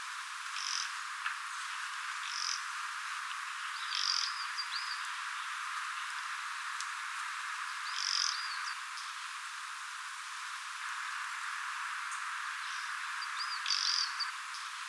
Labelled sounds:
Taiga Flycatcher (Ficedula albicilla)
- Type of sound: call
- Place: Baikal Ringing Station, Tankhoy, Irkutsk, Russian Federation
- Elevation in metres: 440
- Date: 2018-05-30 15:31